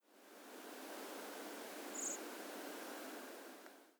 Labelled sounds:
Common Blackbird (Turdus merula)
- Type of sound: nocturnal flight call
- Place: Tychy Hetmańska (near Tychy), Tychy, śląskie, Poland
- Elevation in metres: 260
- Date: 2020-03-10 03:15